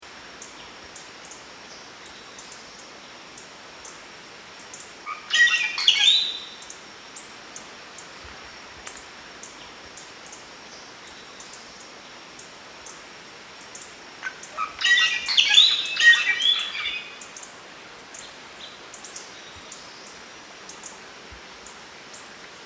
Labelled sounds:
Golden-tufted Mountain Grackle (Macroagelaius imthurni)
- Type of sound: song
- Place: La Escalera, Sierra de Lema, Bolívar, Venezuela
- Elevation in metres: 2000
- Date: 2006-12-02